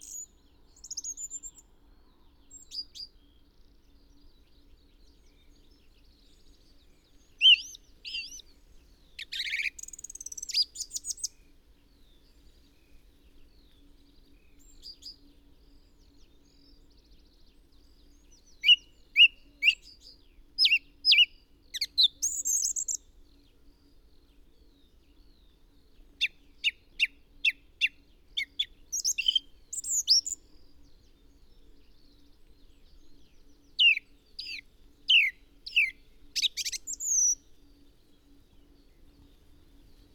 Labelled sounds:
Song Thrush (Turdus philomelos)
- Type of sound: song